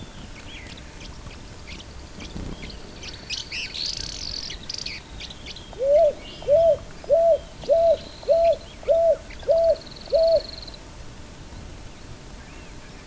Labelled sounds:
Picui Ground Dove (Columbina picui)
- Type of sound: song